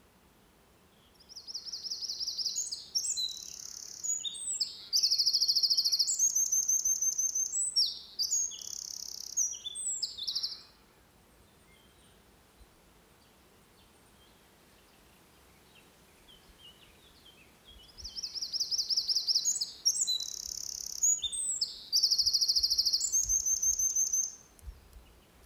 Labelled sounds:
Eurasian Wren (Troglodytes troglodytes)
- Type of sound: song
- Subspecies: zetlandicus
- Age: adult
- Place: Weisdale, Shetland Islands, Scotland, United Kingdom
- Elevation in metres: 50
- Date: 2023-06-23 08:00
- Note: Two song phrases from bird in brush in woodland